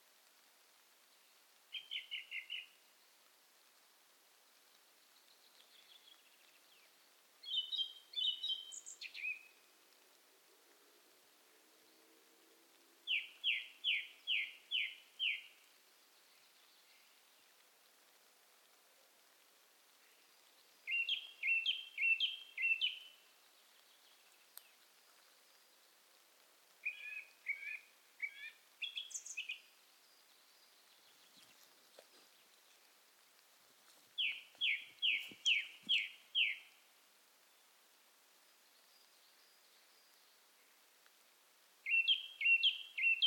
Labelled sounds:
Song Thrush (Turdus philomelos)
- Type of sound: song